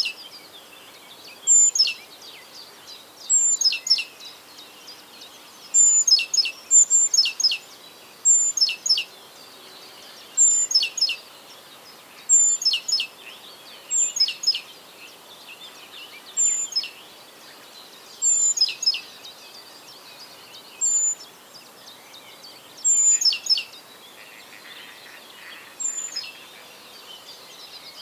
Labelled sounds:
Great Tit (Parus major)
- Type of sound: subsong